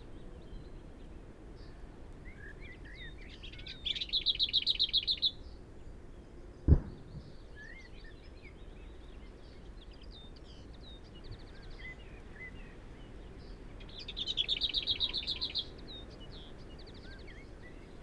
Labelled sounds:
Lesser Whitethroat (Curruca curruca)
- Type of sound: song